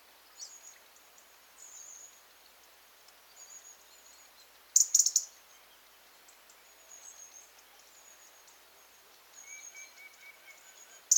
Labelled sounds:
European Robin (Erithacus rubecula)
- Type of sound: call